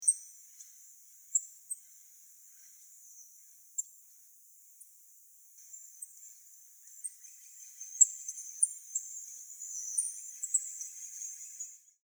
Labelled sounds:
Turquoise Tanager (Tangara mexicana)
- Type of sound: call
- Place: Weg naar Zee, Paramaribo, Suriname
- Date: 2016-03-14